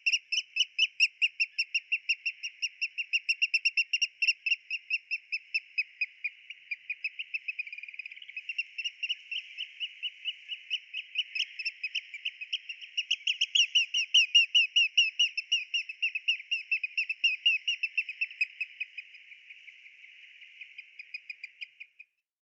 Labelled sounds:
Eurasian Oystercatcher (Haematopus ostralegus)